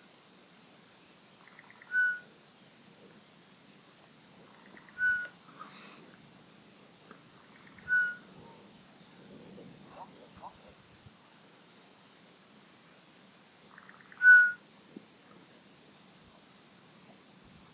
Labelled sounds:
Bokmakierie (Telophorus zeylonus)